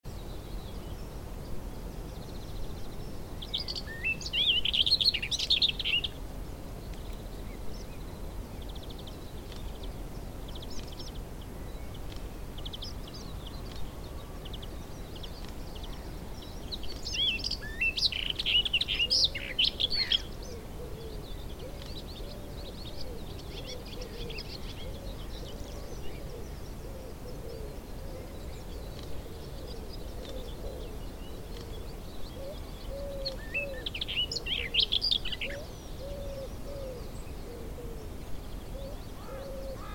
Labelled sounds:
Barred Warbler (Curruca nisoria)
- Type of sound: song
- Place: Busör, Halland County, Sweden
- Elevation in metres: 10
- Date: 2019-06-14 06:00